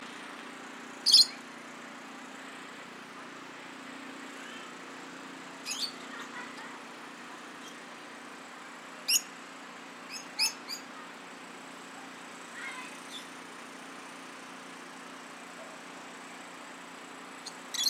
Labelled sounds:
Rosy-faced Lovebird (Agapornis roseicollis)
- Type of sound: call
- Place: Encanto Park, Phoenix, Arizona, United States
- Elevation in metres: 340
- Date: 2013-04-06 15:00
- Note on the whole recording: A variety of calls given by several birds in a grove of palm trees used for nesting. Recording from the introduced population in Phoenix. Setting is an urban park; recording is lightly filtered to reduce background noise a bit